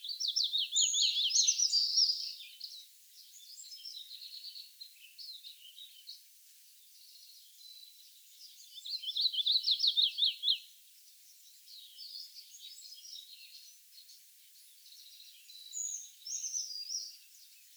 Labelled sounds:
Brown Creeper (Certhia americana)
- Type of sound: song